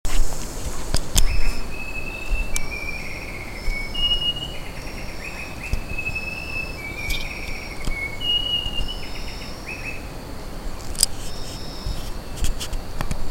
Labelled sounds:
Thick-billed Heleia (Heleia crassirostris)
- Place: Wae Rebo, Indonesia
- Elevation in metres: 800
- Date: 2012-06-29